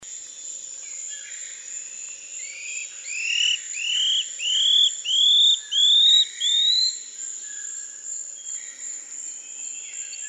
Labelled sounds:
Xingu Scale-backed Antbird (Willisornis vidua)
- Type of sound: song
- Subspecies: vidua
- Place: Caxiuanã Scientific Station, Brazil
- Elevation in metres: 12
- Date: 2005-11-07 05:00